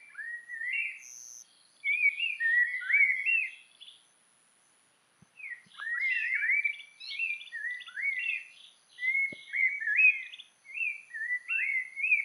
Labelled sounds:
Abbott's Babbler (Malacocincla abbotti)
- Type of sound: song